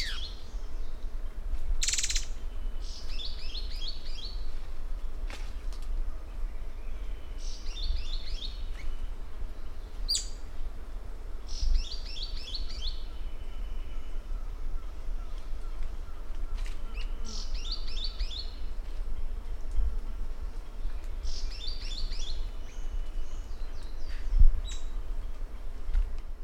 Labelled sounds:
Ferruginous Antbird (Drymophila ferruginea)
- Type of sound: call